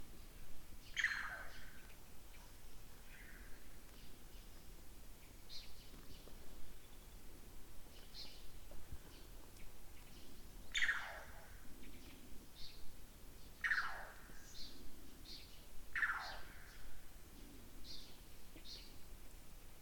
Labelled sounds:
Rwenzori Turaco (Gallirex johnstoni)
- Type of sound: call
- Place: Bufumbira (near Bwanjebe), Wilaya ya Kisoro, Mkoa wa Magharibi, Uganda
- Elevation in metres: 3200
- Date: 2005-11-24 12:00